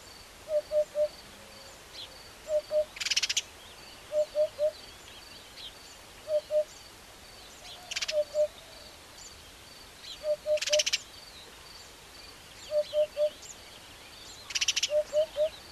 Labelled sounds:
Eurasian Hoopoe (Upupa epops)
- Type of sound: song